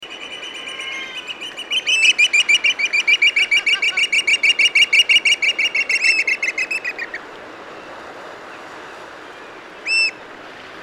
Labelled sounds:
Blackish Oystercatcher (Haematopus ater)
- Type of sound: call
- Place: Islotes de Puñihuil, X Region, Chile
- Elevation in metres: 0
- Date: 2010-02-05 10:50
- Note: long display call series and short calls from a trio of birds